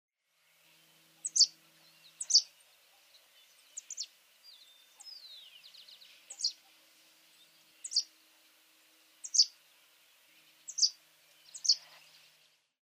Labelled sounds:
Grassland Yellow Finch (Sicalis luteola)
- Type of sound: call
- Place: Guasca wetlands, Cundinamarca, Colombia
- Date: 2021-11-27 06:30